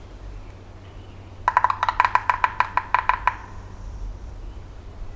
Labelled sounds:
Yellow-bellied Sapsucker (Sphyrapicus varius)
- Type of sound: drumming
- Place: Au Sable SF - Big Creek Rd, Michigan, United States
- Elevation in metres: 180
- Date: 2018-05-11 10:45
- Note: Same bird as in XC418335